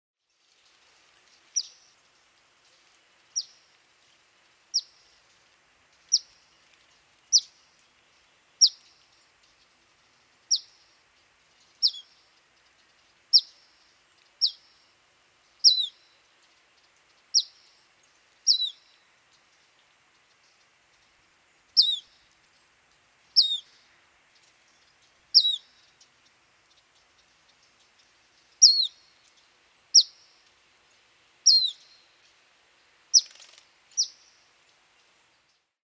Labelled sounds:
Black Phoebe (Sayornis nigricans)
- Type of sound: call
- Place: Dairymart Ponds, San Diego County, California, United States
- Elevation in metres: 10
- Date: 2018-11-05 06:21